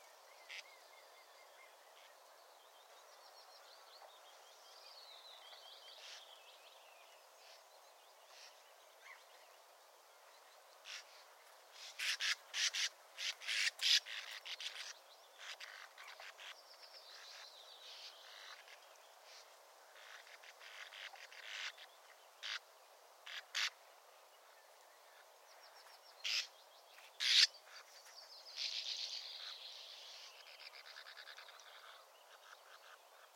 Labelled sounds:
Sand Martin (Riparia riparia)